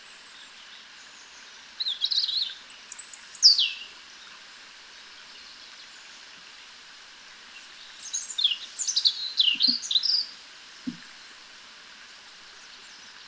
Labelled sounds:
European Robin (Erithacus rubecula)
- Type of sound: song
- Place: Sare, Pyrénées-Atlantiques, Nouvelle-Aquitaine, France
- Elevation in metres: 360
- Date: 2017-02-21 10:40